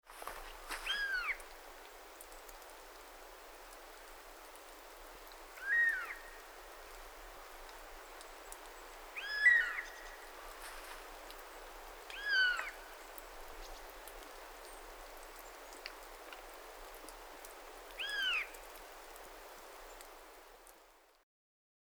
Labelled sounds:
Eurasian Jay (Garrulus glandarius)
- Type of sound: call, imitation
- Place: Gmina Lipowiec Kościelny, mławski, mazowieckie, Poland
- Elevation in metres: 170
- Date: 2017-02-25 08:00